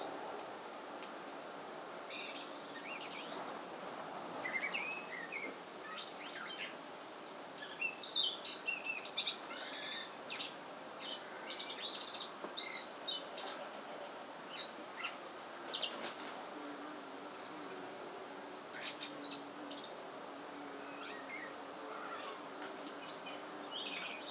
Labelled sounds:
Common Redstart (Phoenicurus phoenicurus)
- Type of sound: song